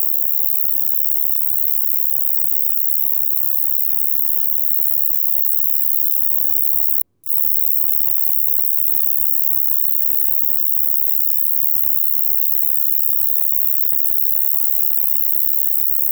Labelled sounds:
Roesel’s Bush-cricket (Roeseliana roeselii)
- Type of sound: calling song